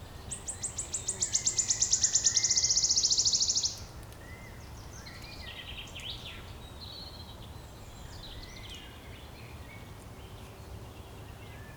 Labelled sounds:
Wood Warbler (Phylloscopus sibilatrix)
- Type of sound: song